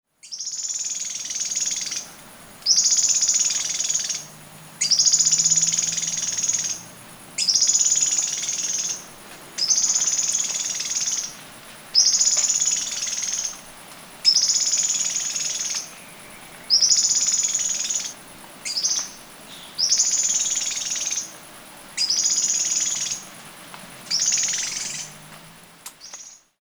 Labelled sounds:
White-lored Tyrannulet (Ornithion inerme)
- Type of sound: canto
- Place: RPPN Estação Veracel, Porto Seguro-BA, Bahia, Brazil
- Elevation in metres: 80
- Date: 2017-06-30 09:55